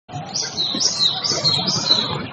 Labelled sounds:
Japanese Tit (Parus minor)
- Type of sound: call
- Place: Shanghai, Shanghai China, China
- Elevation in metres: 20
- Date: 2021-01-21 15:00
- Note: Recorded the bird call in a park of Shanghai China. Wonder what bird it comes from. Please help identification, thanks